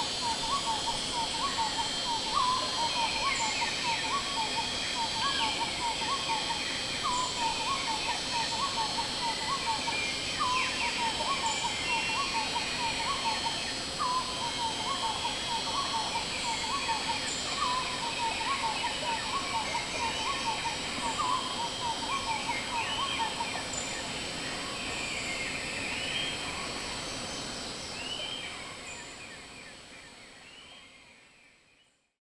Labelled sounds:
Spotted Wood Quail (Odontophorus guttatus)
- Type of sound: song